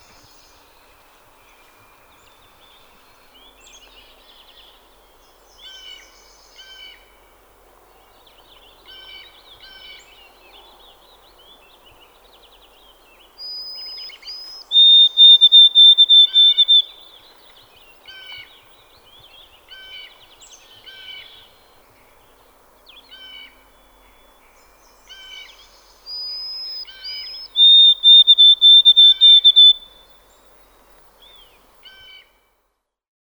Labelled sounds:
White-throated Sparrow (Zonotrichia albicollis)
- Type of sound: song